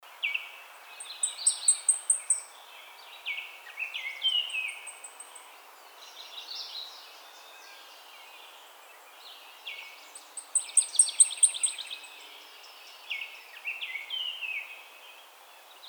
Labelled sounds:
Blackpoll Warbler (Setophaga striata)
- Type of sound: song
- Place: Elsen's Hill, DuPage County, Illinois, United States
- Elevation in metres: 240
- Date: 2016-05-21 07:18